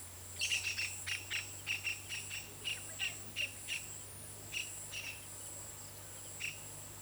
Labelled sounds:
White-throated Kingfisher (Halcyon smyrnensis)
- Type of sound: call
- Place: Song Phi Nong, Kaeng Krachan District, Phetchaburi, Thailand
- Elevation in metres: 110
- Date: 2023-11-24 17:26
- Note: High-Pass-filtered with frequency 300 Hz and roll-off 6 dB. Audiomoth deployed by my colleague Manuel Weidler